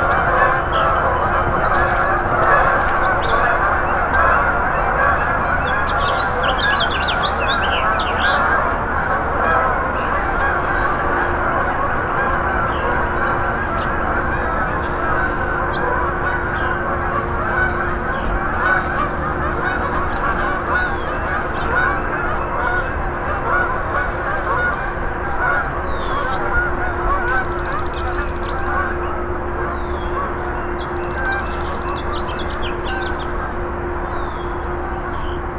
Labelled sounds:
Canada Goose (Branta canadensis)
- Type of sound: flight call